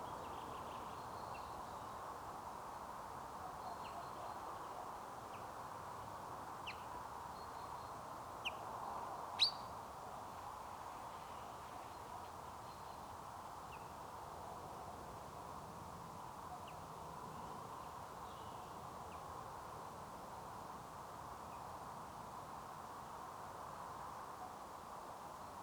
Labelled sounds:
Common Chaffinch (Fringilla coelebs)
- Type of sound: flight call
- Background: Hawfinch (Coccothraustes coccothraustes)
- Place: Gambaiseuil, Yvelines, Île-de-France, France
- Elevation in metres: 150
- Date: 2018-02-18 08:00